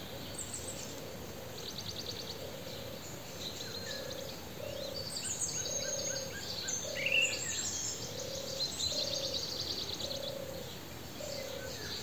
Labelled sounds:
Song Thrush (Turdus philomelos)
- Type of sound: song